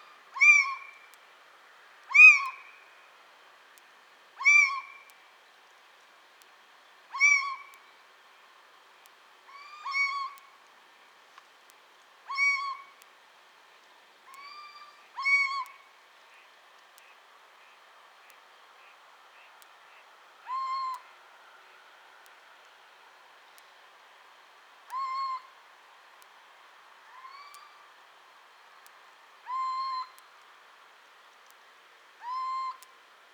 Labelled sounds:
Little Owl (Athene noctua)
- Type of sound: song